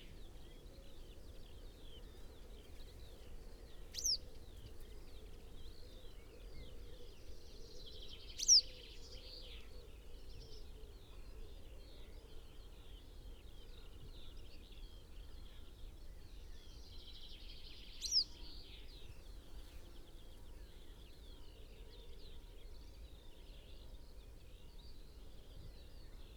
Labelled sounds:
Western Yellow Wagtail (Motacilla flava)